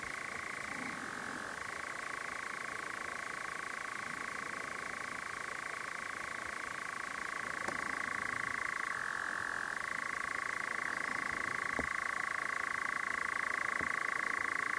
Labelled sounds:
European Nightjar (Caprimulgus europaeus)
- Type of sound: song
- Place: Byrums sandfält, Borgholm Municipality, Kalmar län, Sweden
- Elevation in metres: 10
- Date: 2015-06-27 00:30